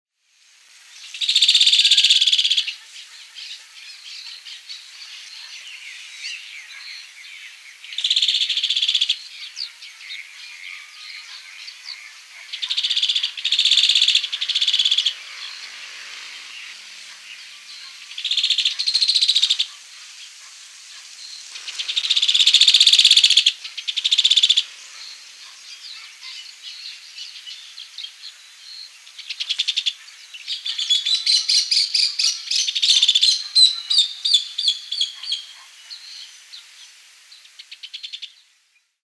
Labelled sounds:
Crested Hornero (Furnarius cristatus)
- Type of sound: song
- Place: La Cumbre, Cordoba, Argentina